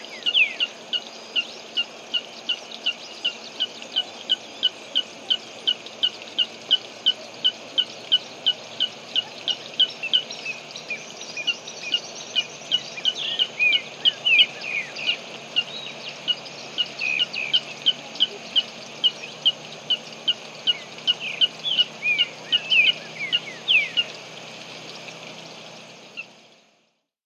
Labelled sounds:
Paint-billed Crake (Neocrex erythrops)
- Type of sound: song